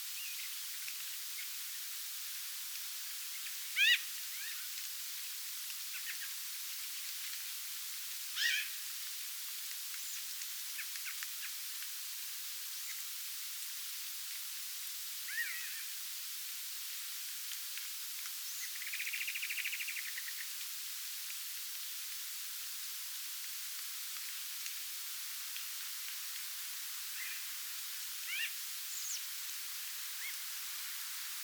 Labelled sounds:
Pinyon Jay (Gymnorhinus cyanocephalus)
- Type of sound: call